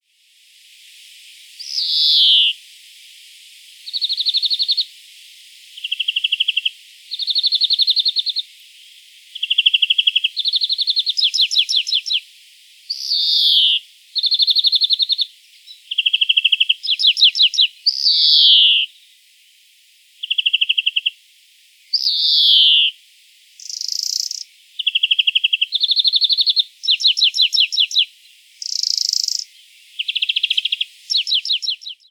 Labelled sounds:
European Greenfinch (Chloris chloris)
- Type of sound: song
- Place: Heide-Ruesdorf, Dithmarschen, Schleswig-Holstein, Germany
- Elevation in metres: 7
- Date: 2012-05-28
- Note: in my garden